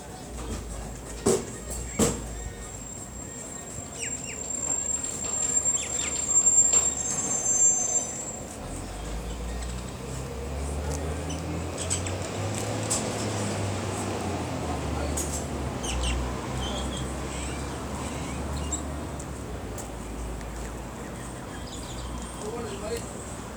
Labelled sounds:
Common Myna (Acridotheres tristis)